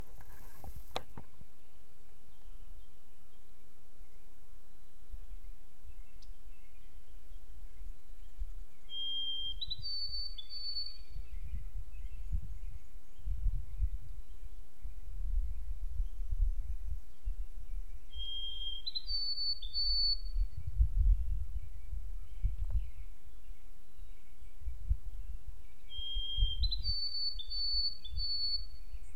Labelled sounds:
White-throated Sparrow (Zonotrichia albicollis)
- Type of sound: song
- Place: Docs Marsh, Streamside Trail, Canada
- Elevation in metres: 10
- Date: 2020-05-16 05:57